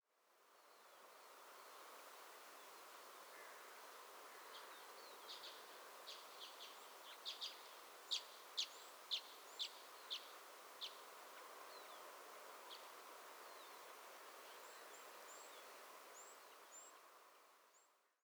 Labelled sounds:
Common Redpoll (Acanthis flammea)
- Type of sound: call, flight call
- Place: Robertsfors Ö, Robertsfors Municipality, Västerbottens län, Sweden
- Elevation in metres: 0
- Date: 2023-09-24 06:00
- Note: Calls from migrant